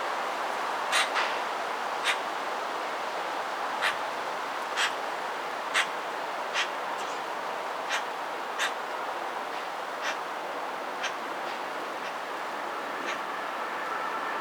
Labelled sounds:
Eurasian Magpie (Pica pica)
- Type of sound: call